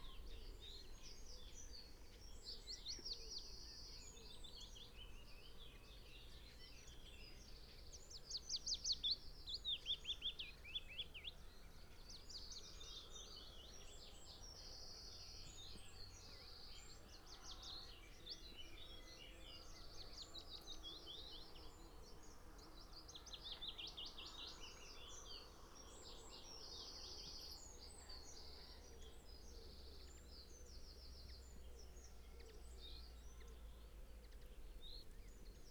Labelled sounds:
Willow Warbler (Phylloscopus trochilus)
- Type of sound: song
- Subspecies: trochilus
- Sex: male
- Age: adult
- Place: Ryedale District, (near West Lutton), North Yorkshire, England, United Kingdom
- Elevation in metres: 100
- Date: 2022-04-15 06:21